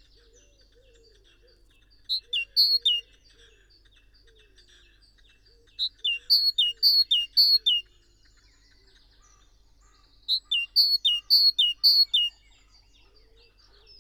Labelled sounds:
Great Tit (Parus major)